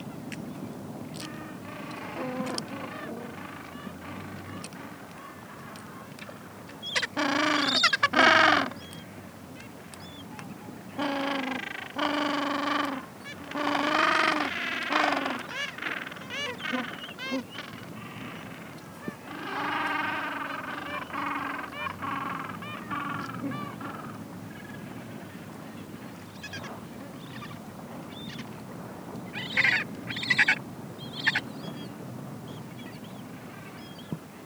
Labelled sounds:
Gentoo Penguin (Pygoscelis papua)